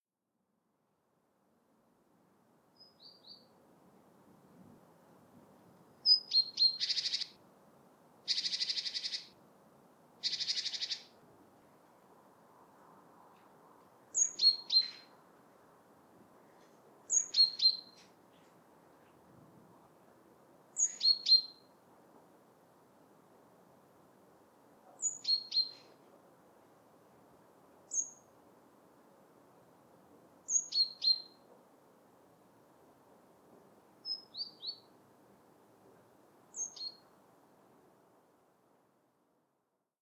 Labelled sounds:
Great Tit (Parus major)
- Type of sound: call
- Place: Arnhem, Arnhem, Gelderland, Netherlands
- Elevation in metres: 40
- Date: 2016-10-11 07:40